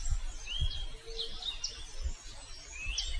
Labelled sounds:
Smoke-colored Pewee (Contopus fumigatus)
- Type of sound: call
- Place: Hotel Selva Montana, Quebrada de San Lorenzo, Salta, Salta, Argentina
- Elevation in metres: 1700
- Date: 1998-09-25 08:00